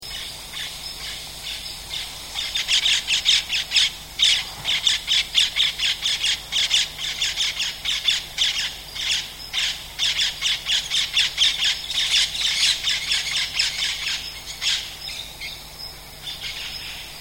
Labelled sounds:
Scaly-headed Parrot (Pionus maximiliani)
- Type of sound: flight call
- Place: Parque do Zizo, Sao Paulo State, Brazil
- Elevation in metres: 630
- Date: 2005-12-03 17:35
- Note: first two, then four birds